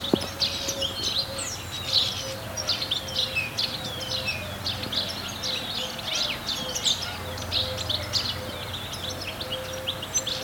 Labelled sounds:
Common Starling (Sturnus vulgaris)
- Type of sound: song
- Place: Gemeinde Baumgarten (near Baumgarten), Mattersburg, Burgenland, Austria
- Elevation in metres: 260
- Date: 2023-02-24 11:00
- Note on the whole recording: hpf 250Hz 6dB